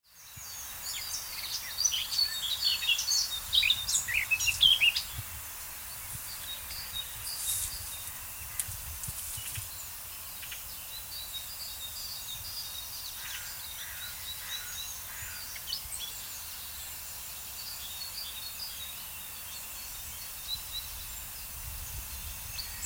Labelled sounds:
Eurasian Blackcap (Sylvia atricapilla)
- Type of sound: subsong
- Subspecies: atricapilla
- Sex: male
- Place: Old Woking, Surrey, England, United Kingdom
- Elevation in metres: 20
- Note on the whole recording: Bird became nervous and hesitant as I approached